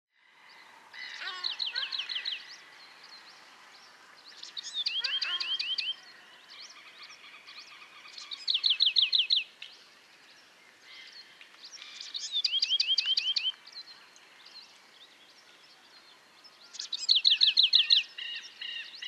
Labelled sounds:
Grass Wren (Cistothorus platensis)
- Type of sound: song
- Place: Quetalmahue, Chiloé, X Región, Chile
- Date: 2018-12-05 07:30